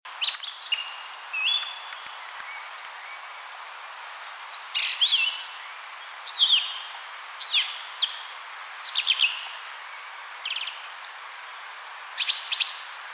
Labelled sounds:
Song Thrush (Turdus philomelos)
- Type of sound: song
- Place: Wilhelmshaven, Niedersachsen, Rüstringer Stadtpark, Germany
- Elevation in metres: 4
- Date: 2015-03-07 18:37
- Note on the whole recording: top of a tree in deciduous wood at city park